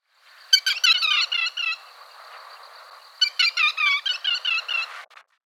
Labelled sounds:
Banded Lapwing (Vanellus tricolor)
- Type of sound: alarm call
- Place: Tibooburra, New South Wales, Australia
- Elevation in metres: 180
- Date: 2016-09-06 08:30